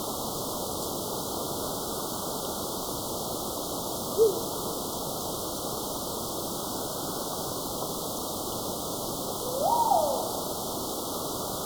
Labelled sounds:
African Wood Owl (Strix woodfordii)
- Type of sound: song